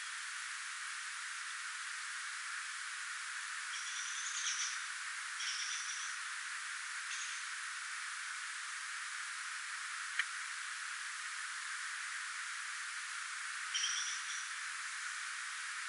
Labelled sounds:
Common Blackbird (Turdus merula)
- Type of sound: call